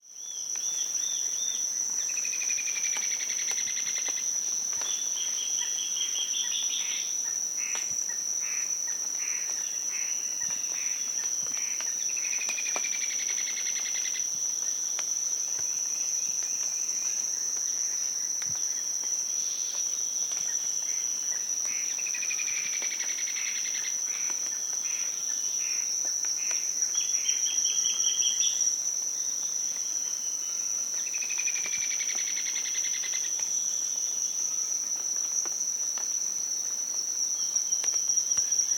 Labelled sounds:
White-flanked Antwren (Myrmotherula axillaris)
- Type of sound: song
- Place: Porto Alegre camp -- Biological Dynamics of Forest Fragments Project, Brazil
- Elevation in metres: 130
- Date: 2018-07-18 06:03